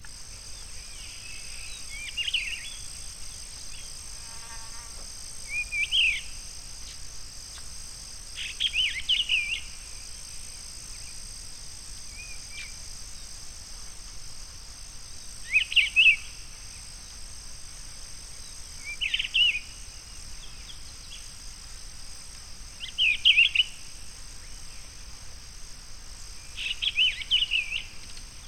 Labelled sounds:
Eastern Bluebird (Sialia sialis)
- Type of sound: song
- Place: Tziscao, Chiapas, Mexico
- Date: 2003-04-12 11:00
- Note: ID certainty 100%. (Archiv. tape 166 side A track 21 seq. A)